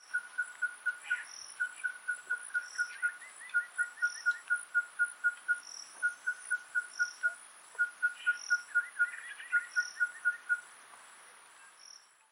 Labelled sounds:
Yellow-throated Tinkerbird (Pogoniulus subsulphureus)
- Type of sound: song
- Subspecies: chrysopygus
- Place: Libassa Ecolodge, Margibi, Liberia
- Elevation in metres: 10
- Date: 2016-10-02 15:30
- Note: Start of song not recorded